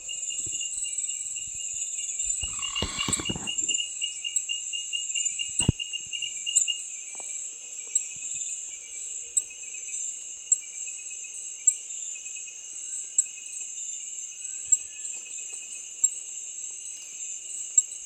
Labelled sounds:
Rufous-sided Broadbill (Smithornis rufolateralis)
- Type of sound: song
- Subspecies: rufolateralis
- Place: Nyamibe Forest (Bonkro), Ghana
- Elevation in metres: 150
- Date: 2021-11-04 17:00